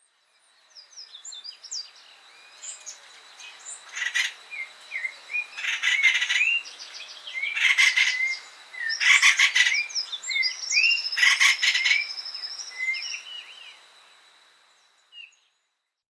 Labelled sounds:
Acorn Woodpecker (Melanerpes formicivorus)
- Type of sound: call
- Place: Jardín, Antioquia, Colombia
- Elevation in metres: 1800
- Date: 2022-07-14 06:05